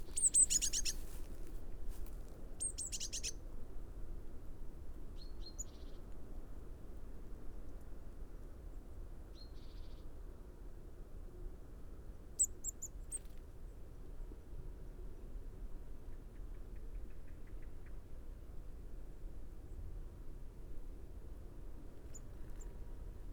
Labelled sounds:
Eurasian Blue Tit (Cyanistes caeruleus)
- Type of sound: call
- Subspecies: obscurus
- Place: Ryedale District (near West Lutton), North Yorkshire, England, United Kingdom
- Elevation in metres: 100
- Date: 2020-01-28 08:04